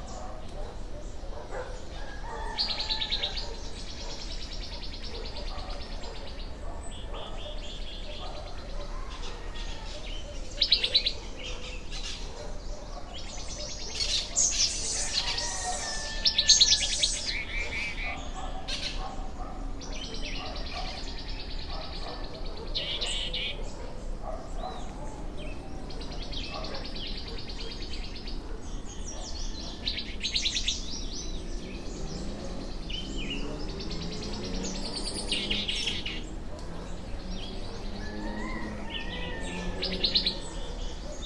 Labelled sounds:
San Andres Vireo (Vireo caribaeus)
- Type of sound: song